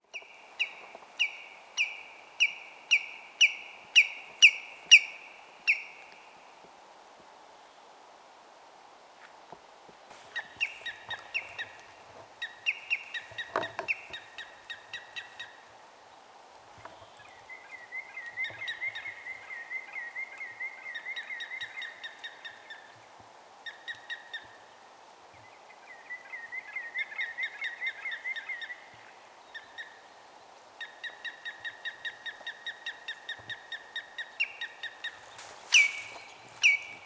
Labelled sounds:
Common Greenshank (Tringa nebularia)
- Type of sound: alarm call
- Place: Suomussalmi (near Heteniemi), Kehys-Kainuu, Kainuu, Finland
- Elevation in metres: 240
- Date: 2023-06-17 20:00